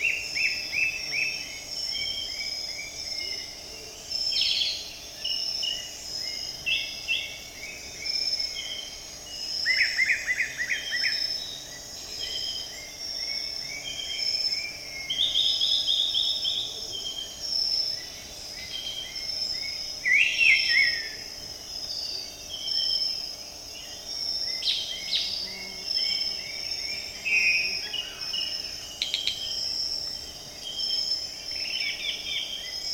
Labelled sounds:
Lawrence's Thrush (Turdus lawrencii)